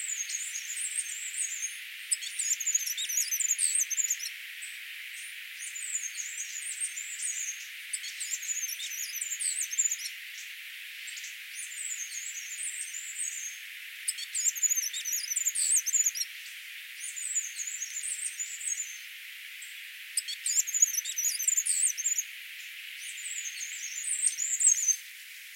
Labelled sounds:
Mountain Wren (Troglodytes solstitialis)
- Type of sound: call